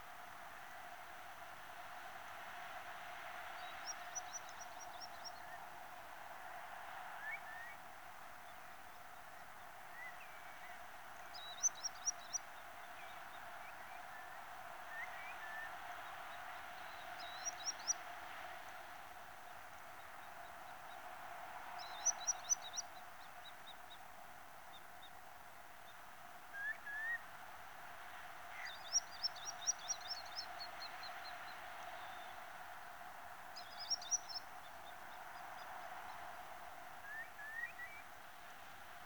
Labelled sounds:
Green Sandpiper (Tringa ochropus)
- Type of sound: call, flight call
- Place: Tacumshin Lake (East End), County Wexford, Ireland
- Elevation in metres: 0
- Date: 2023-09-06 06:00